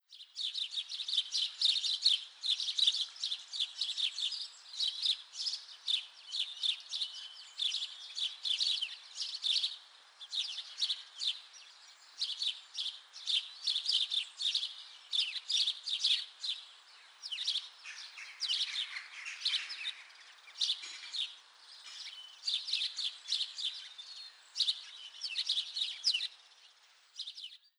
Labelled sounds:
House Sparrow (Passer domesticus)
- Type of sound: song
- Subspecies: domesticus
- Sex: male
- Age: adult
- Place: Sherbrook Woods, Buxton, Derbyshire, England, United Kingdom
- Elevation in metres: 320
- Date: 2021-02-17 16:30
- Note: Several birds singing from hedgerow. Audacity High Pass Filter used to reduce background noise